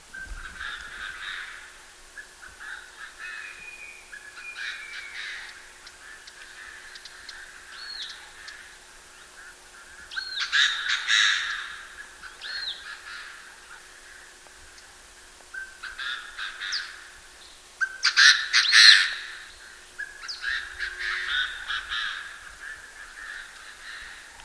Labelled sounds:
Chinese Francolin (Francolinus pintadeanus)
- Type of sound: call